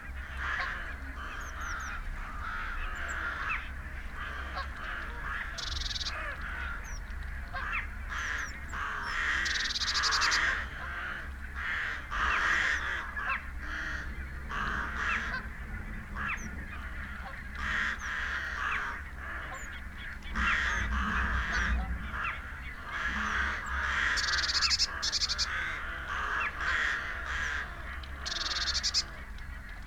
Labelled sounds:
Rook (Corvus frugilegus)